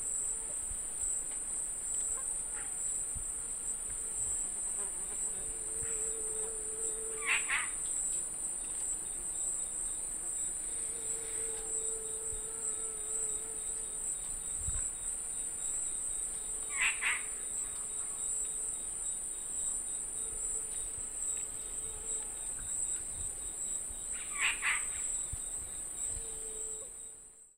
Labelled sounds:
Sulphur-bellied Tyrant-Manakin (Neopelma sulphureiventer)
- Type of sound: song